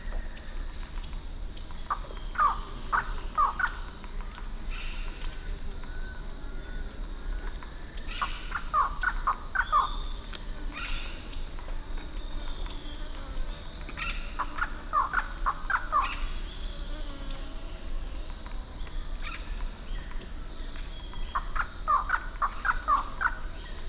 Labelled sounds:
Manu Antbird (Cercomacra manu)
- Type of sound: call, song
- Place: Nueva Esperanza, Federico Roman, Pando Department, Bolivia
- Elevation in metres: 140
- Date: 2021-08-23 07:06
- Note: Natural song in the morning in bamboo field, just one pair